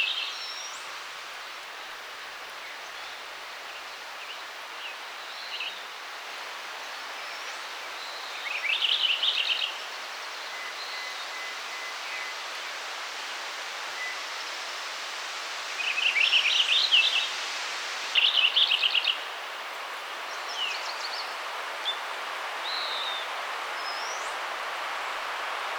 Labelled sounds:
Cassin's Finch (Haemorhous cassinii)
- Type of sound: song